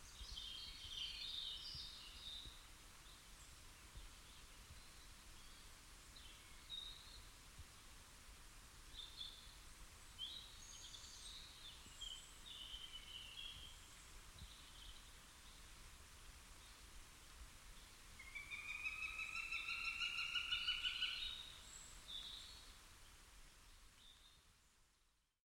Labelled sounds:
Northern Goshawk (Accipiter gentilis)
- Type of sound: call